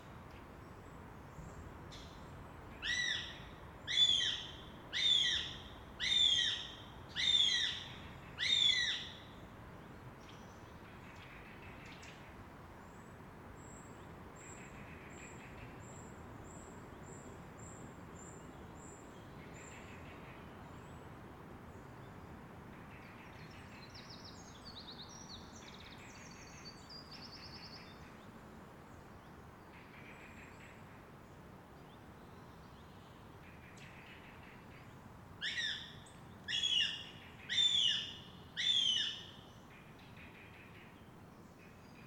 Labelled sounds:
Northern Goshawk (Accipiter gentilis)
- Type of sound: begging call, call
- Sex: female
- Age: juvenile
- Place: Berlin, Berlin, Germany
- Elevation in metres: 40
- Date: 2020-07-18 09:17
- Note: Juvenile female goshawk, observed for several days, each time for more than 30 minutes at the exact same location. Each time same behaviour, begging call, no other goshawks seen. Urban location (exact location undisclosed to protect from poachers)